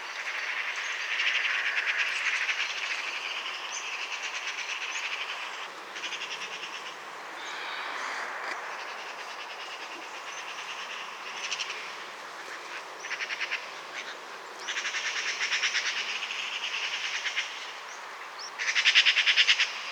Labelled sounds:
Eurasian Magpie (Pica pica)